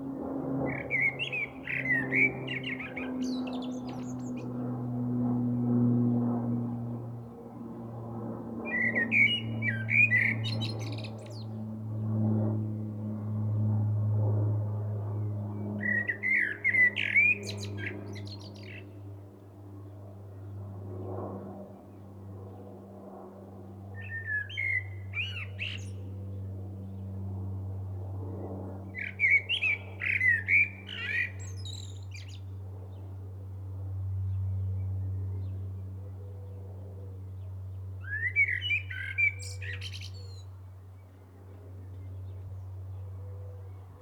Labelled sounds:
Common Blackbird (Turdus merula)
- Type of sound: song